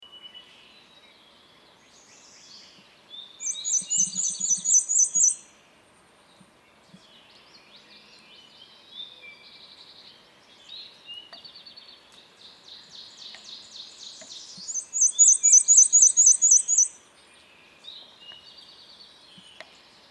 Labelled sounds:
Black-and-white Warbler (Mniotilta varia)
- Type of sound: song
- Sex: male
- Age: adult
- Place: Lancy Brook Wetlands Brookline / Mason, Hillsborough County, New Hampshire, United States
- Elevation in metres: 110
- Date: 2020-05-11 11:00